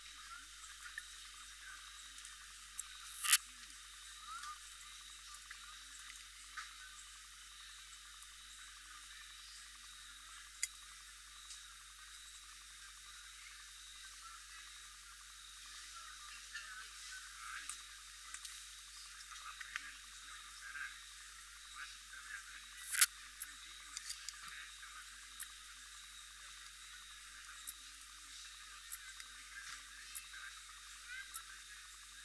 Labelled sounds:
Epiros Bright Bush-cricket (Poecilimon gracilioides)
- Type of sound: calling song
- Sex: male
- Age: adult
- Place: Arta, Mt. Tsoumerka above Vourgareli, Grat (21° 9' E, 39° 24' N), elev. 1850 m, coll. K.-G. Heller, M. Heller, M. Volleth, location: loc_HEL03025, Greece
- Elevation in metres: 1850
- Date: 2003-08-08 22:00
- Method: studio recording
- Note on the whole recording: original filename: POGC0301.wav, in großem Droso-Plastikröhrchen